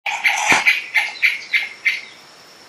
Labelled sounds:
White-collared Foliage-gleaner (Anabazenops fuscus)
- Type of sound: song
- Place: Trilha dos Tucanos, Tapirai, São Paulo, Brazil
- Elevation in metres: 750
- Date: 2018-09-09 14:29